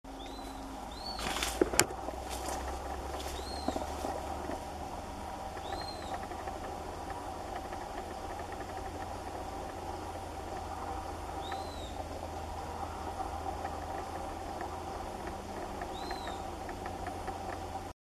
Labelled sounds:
Yellow-bellied Tyrannulet (Ornithion semiflavum)
- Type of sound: call
- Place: EcoFinca Luna del Puente, Santa Cruz de Yojoa, Cortés, Honduras
- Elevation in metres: 650
- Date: 2016-01-16 14:00